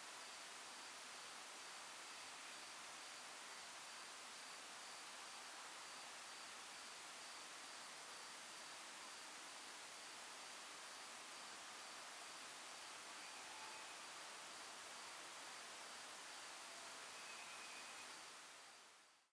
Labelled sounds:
Eurasian Whimbrel (Numenius phaeopus)